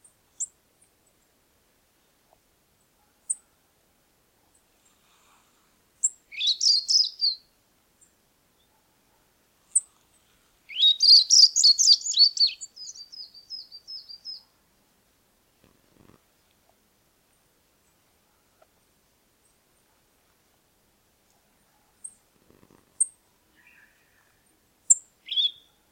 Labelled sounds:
Grey Bunting (Emberiza variabilis)